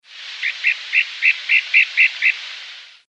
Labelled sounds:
Greater Wagtail-Tyrant (Stigmatura budytoides)
- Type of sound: song
- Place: San Jose de Las Salinas, Cordoba, Argentina
- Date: 2007-03-06